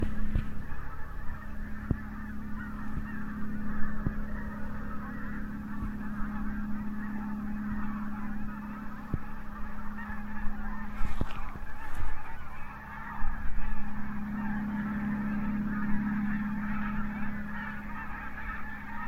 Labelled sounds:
Tundra Bean Goose (Anser serrirostris)
- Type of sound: alarm call, flight call
- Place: Region Hannover (near Uetze), Niedersachsen, Germany
- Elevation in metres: 50
- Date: 2021-01-10 13:45